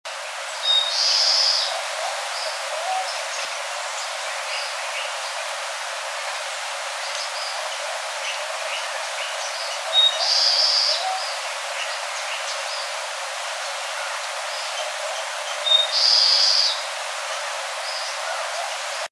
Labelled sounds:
Ochre-rumped Antbird (Drymophila ochropyga)
- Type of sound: song
- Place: Itatiaia National Park, Três Picos trail, Itatiaia, Rio de Janeiro, Brazil
- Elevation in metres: 1200
- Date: 1999-10-14 00:00